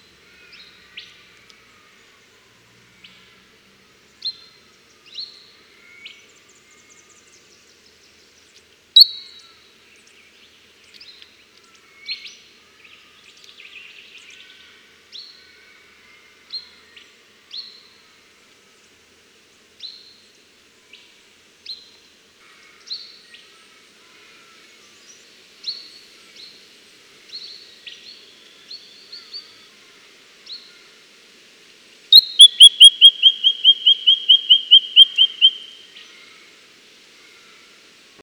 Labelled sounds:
White-throated Treecreeper (Cormobates leucophaea)